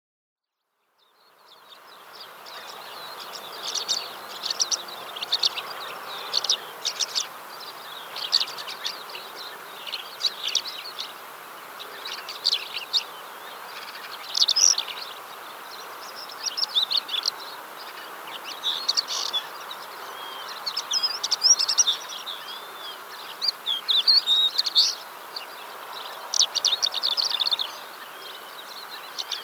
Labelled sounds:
Greater Short-toed Lark (Calandrella brachydactyla)
- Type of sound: song
- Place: Gradska opština Tuzi, Glavni grad Podgorica, Montenegro
- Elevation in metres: 60
- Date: 2016-06-21 11:00